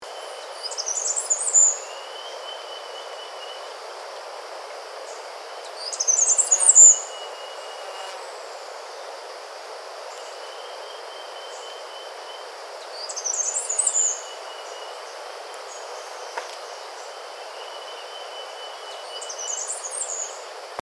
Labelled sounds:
Mountain Wren (Troglodytes solstitialis)
- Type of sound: song
- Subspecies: solstitialis
- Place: Guacamayos Ridge, Napo, Ecuador
- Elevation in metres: 2200
- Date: 2008-01-12 10:00